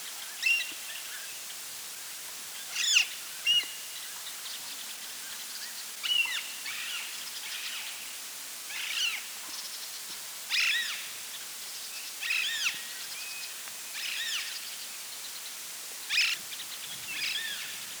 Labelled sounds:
Alexandrine Parakeet (Psittacula eupatria)
- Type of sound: call
- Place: Chitwan (near Bharatpur), Narayani, Central Development Region, Nepal
- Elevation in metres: 190
- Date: 1987-01-12 10:50
- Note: Two birds in tall trees in open forest west of Sauhara